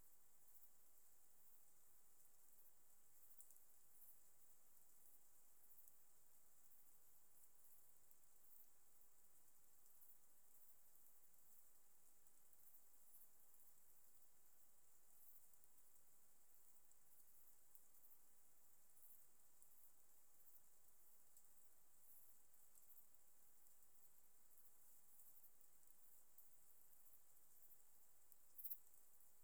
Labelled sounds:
Dark Bush-cricket (Pholidoptera griseoaptera)
- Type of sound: calling song